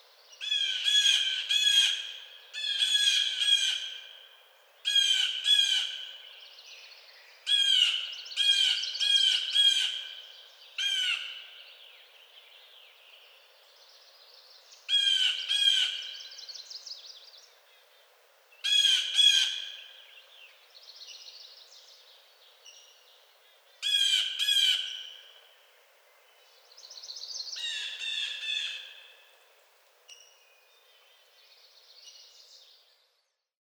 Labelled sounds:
Blue Jay (Cyanocitta cristata)
- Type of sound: call